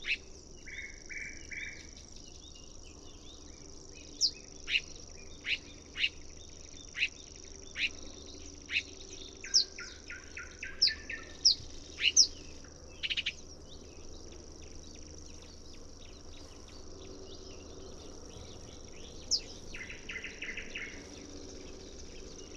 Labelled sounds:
Marsh Warbler (Acrocephalus palustris)